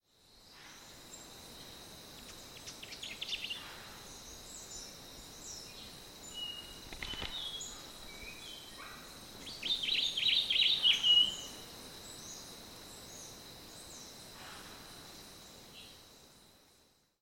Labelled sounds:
Slaty Robin (Peneothello cyanus)
- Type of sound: song
- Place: above Mupi Gunung, Kabupaten Manokwari, Papua Barat, Indonesia
- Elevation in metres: 1700
- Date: 2017-10-02